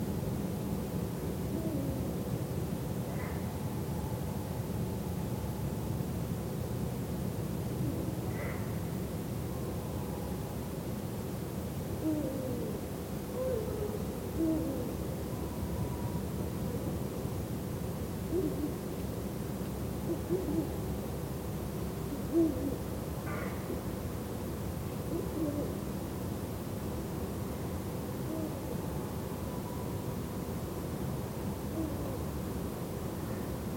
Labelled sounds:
Eurasian Eagle-Owl (Bubo bubo)
- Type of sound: song
- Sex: female, male
- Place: Kalmthout, Antwerpen, Vlaanderen, Belgium
- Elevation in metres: 20
- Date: 2020-10-12 02:00
- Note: shorter repeating calls sometimes